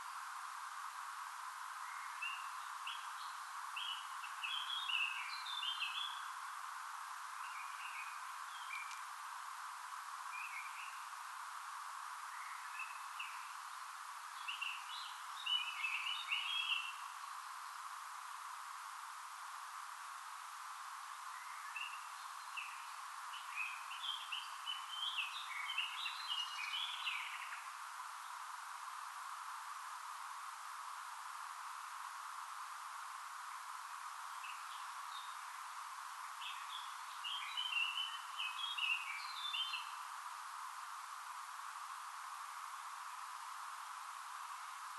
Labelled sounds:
Eurasian Blackcap (Sylvia atricapilla)
- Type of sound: song